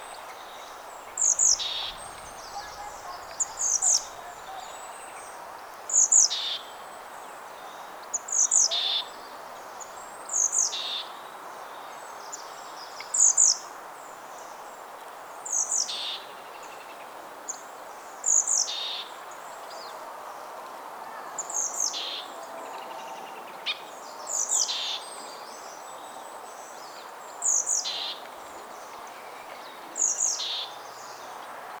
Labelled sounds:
Mexican Chickadee (Poecile sclateri)
- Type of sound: song